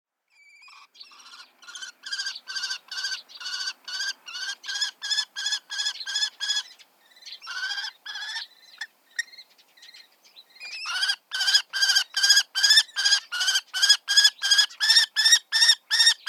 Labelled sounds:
Common Kestrel (Falco tinnunculus)
- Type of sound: begging call, call
- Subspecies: tinnunculus
- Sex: female
- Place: Tørring Mark, Ry, Skanderborg Municipality, Central Denmark Region, Denmark
- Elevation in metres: 90
- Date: 1999-04-15 11:00
- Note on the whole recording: Recorded at an open nest box on a house, the female is on eggs and wants food. The male is heard distant in the beginning of the recording. Tree Sparrows have nestboxes underneath